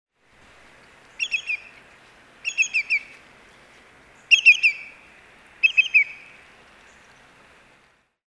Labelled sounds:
Greater Yellowlegs (Tringa melanoleuca)
- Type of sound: flight call
- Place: Falcon State Park, Starr Co., TX, United States
- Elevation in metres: 100
- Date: 2017-12-19 10:38